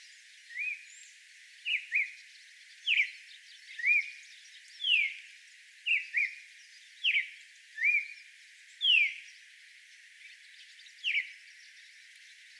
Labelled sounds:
Red-crested Cardinal (Paroaria coronata)
- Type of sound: song
- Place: Ubajay, Colón Department, Entre Ríos Province, Argentina
- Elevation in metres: 40
- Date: 2023-07-21 09:30